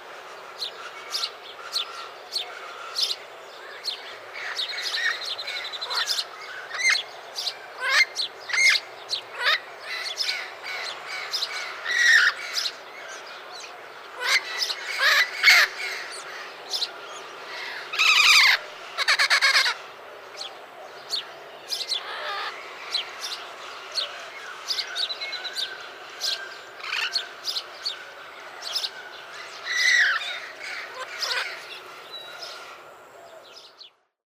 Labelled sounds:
Red-crowned Amazon (Amazona viridigenalis)
- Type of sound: call